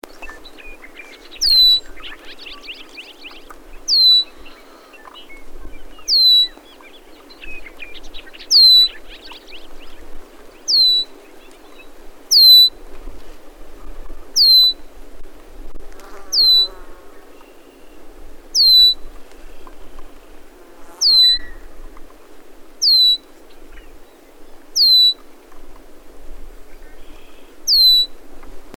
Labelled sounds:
Red-winged Blackbird (Agelaius phoeniceus)
- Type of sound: call
- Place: 3 km south of Fishing Lake, SK, Canada
- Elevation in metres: 3
- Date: 2013-06-04 18:44
- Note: perched male. Recorded on a Marantz PMD661 recorder using a Sennheiser ME66 microphone